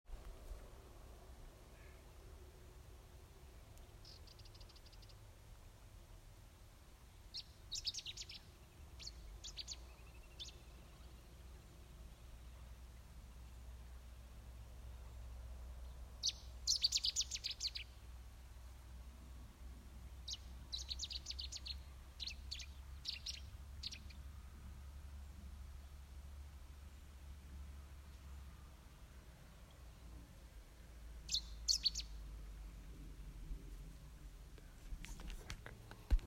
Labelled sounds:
Cetti's Warbler (Cettia cetti)
- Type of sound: song
- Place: Epirus, Greece
- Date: 2023-09-17 11:30